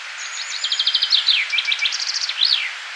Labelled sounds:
Common Chaffinch (Fringilla coelebs)
- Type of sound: song
- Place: Bavaria (near Bayrischzell), Oberbayern, Bayern, Germany
- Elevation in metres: 850
- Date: 2019-05-27 07:30